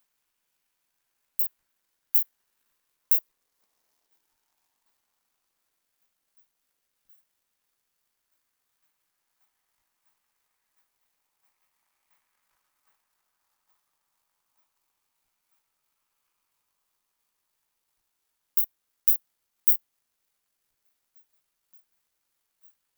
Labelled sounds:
Isophya rectipennis
- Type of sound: calling song
- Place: Arrondissement d'Aix-en-Provence (near Aix-en-Provence), Bouches-du-Rhône, Provence-Alpes-Côte d'Azur, France
- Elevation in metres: 120
- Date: 2023-06-02 23:00